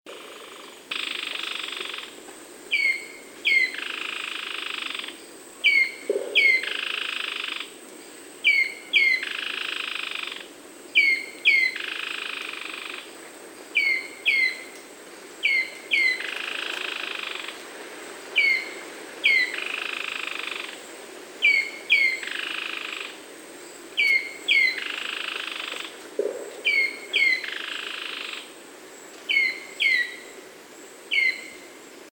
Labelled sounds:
Eastern Woodhaunter (Automolus subulatus)
- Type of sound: song
- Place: Guajará-Mirim, RO. c.20 km SE of Pakaas Palafitas Lodge, Brazil
- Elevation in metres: 130
- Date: 2003-03-30 11:15